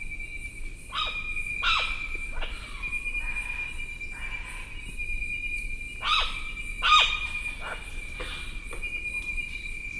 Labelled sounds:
Feline Owlet-nightjar (Aegotheles insignis)
- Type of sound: call
- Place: nr German Camp, Syoubri, Arfak Mountains, Indonesia
- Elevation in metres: 2200
- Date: 2017-09-14 03:00